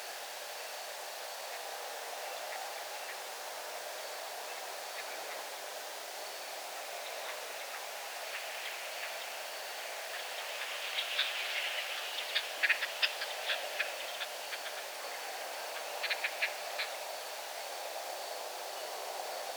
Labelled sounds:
Northern Shoveler (Spatula clypeata)
- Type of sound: flight call, nocturnal flight call
- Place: Aljarafe (near Sanlúcar la Mayor), Sevilla, Andalucía, Spain
- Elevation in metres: 140
- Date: 2024-03-07 03:50
- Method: in the hand
- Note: NFC Anatidae s.p.?